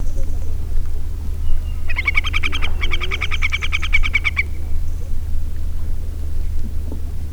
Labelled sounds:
Eurasian Whimbrel (Numenius phaeopus)
- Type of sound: call
- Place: Antsiranana Urban, Antsiranana Province, Madagascar
- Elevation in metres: 0
- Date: 2021-02-26 08:25
- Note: very close and clear, only obscured by music in the background